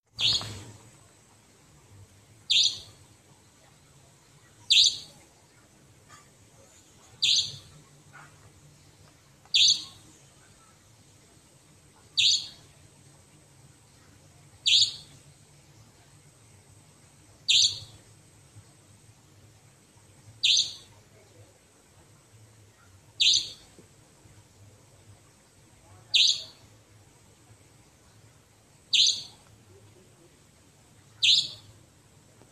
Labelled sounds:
Savanna Nightjar (Caprimulgus affinis)
- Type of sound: song
- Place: Hong Kong, Yuen Long District, New Territories, China
- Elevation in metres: 0
- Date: 2017-03-30 21:00
- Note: Recording taken at a residential area right next to the Maipo Reserve. No modification made to the recording